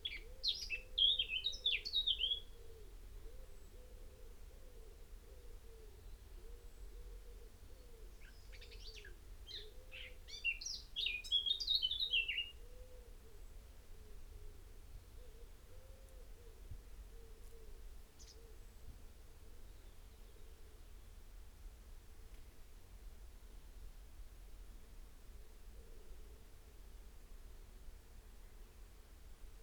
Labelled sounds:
Eurasian Blackcap (Sylvia atricapilla)
- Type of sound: song